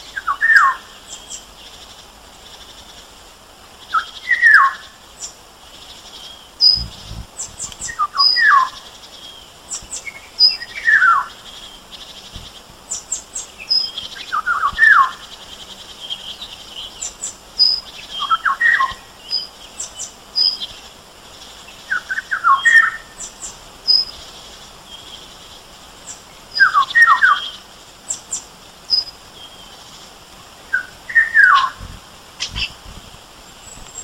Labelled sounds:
Eurasian Golden Oriole (Oriolus oriolus)
- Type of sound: song